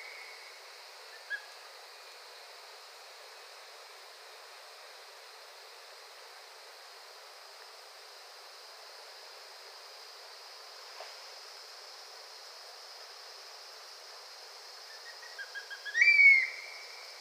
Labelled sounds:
Black Hawk-Eagle (Spizaetus tyrannus)
- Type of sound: song